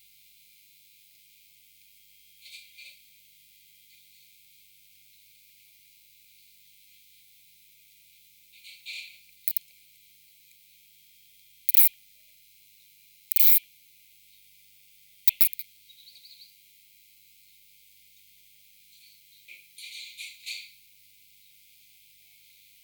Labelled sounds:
Cyprian Plump Bush-cricket (Isophya mavromoustakisi)
- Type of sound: calling song